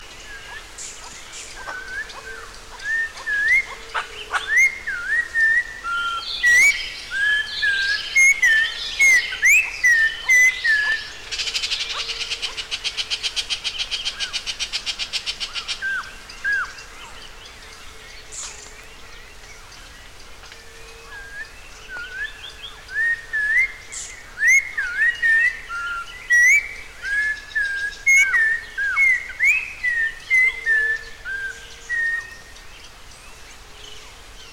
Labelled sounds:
Audubon's Oriole (Icterus graduacauda)
- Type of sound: song
- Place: Pluma Hidalgo, Oaxaca, Mexico
- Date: 2001-03-14 07:00
- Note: ID certainty 100%. (Archiv. tape 122 side A track 40 seq. B)